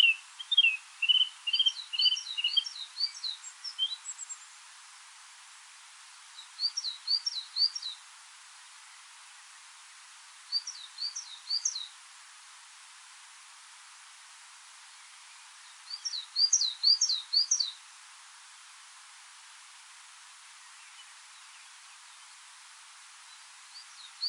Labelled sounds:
Coal Tit (Periparus ater)
- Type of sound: song